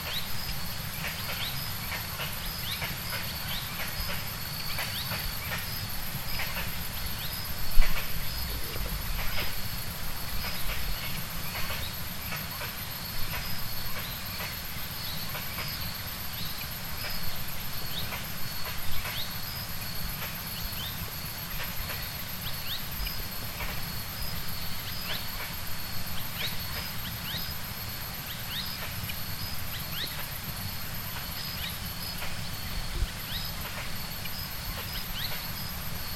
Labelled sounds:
Colombian Chachalaca (Ortalis columbiana)
- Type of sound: call